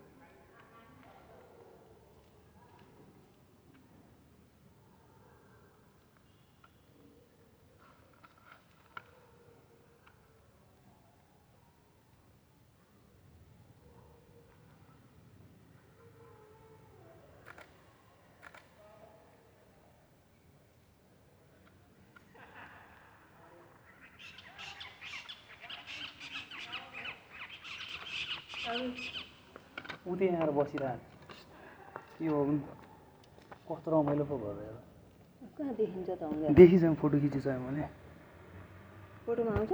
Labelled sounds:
Spotted Owlet (Athene brama)